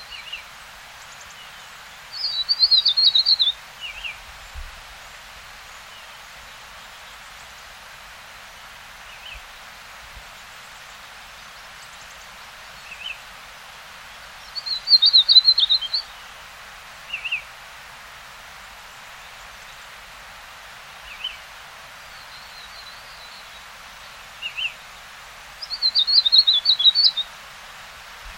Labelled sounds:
Verditer Flycatcher (Eumyias thalassinus)
- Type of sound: song